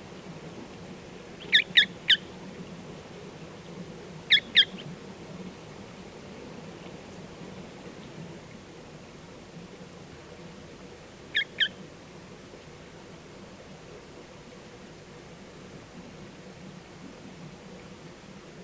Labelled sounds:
Zimmer's Tapaculo (Scytalopus zimmeri)
- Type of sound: call